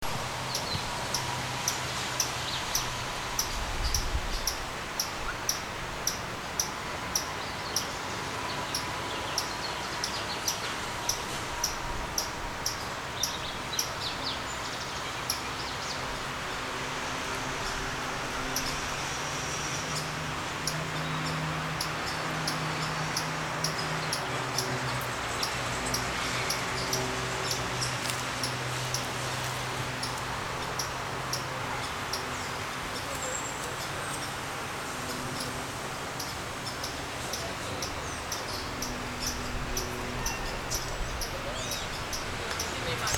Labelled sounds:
Common Tody-Flycatcher (Todirostrum cinereum)
- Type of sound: call
- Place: Medellín, Medellín, Antioquia, Colombia
- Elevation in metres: 1500
- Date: 2015-05-20 07:05